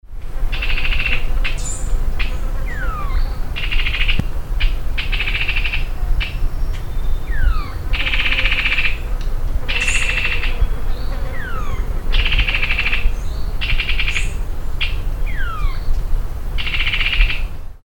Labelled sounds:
Fasciated Antshrike (Cymbilaimus lineatus)
- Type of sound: call
- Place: Mishquiyacu, San Martin, Peru
- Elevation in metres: 1050
- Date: 2008-12-14 9:00